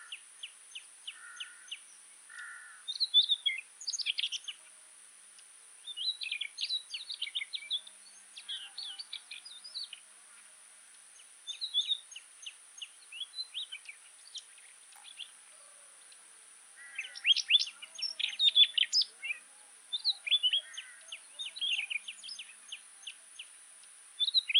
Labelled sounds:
Siberian Rubythroat (Calliope calliope)
- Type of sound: song